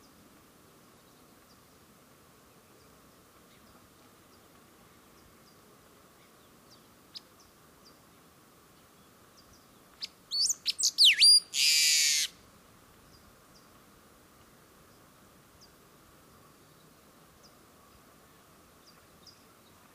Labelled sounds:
Long-tailed Meadowlark (Leistes loyca)
- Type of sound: song